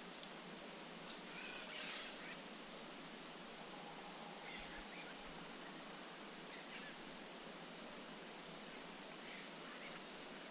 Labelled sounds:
Grey Pileated Finch (Coryphospingus pileatus)
- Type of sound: call